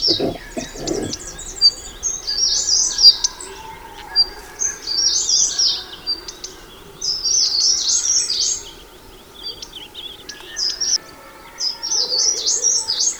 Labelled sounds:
Grey-hooded Warbler (Phylloscopus xanthoschistos)
- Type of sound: song